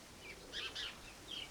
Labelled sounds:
House Sparrow (Passer domesticus)
- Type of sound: call
- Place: Gmina Krzemieniewo (near Bojanice), leszczyński, Wielkopolskie, Poland
- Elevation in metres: 100
- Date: 2020-08-29 12:00
- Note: Small old orchard in the village adjacent to small pig farm. Recorder Zoom H1N. No edit. The same bird as on XC585934